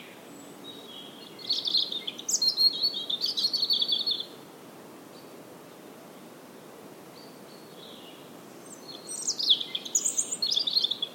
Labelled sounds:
European Robin (Erithacus rubecula)
- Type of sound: song